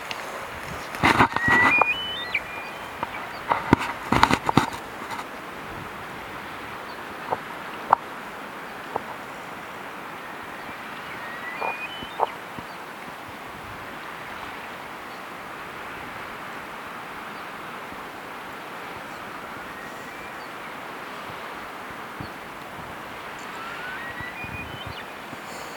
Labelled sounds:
Caucasian Snowcock (Tetraogallus caucasicus)
- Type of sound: song
- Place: Quba, Azerbaijan
- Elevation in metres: 2400
- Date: 2017-06-17 13:30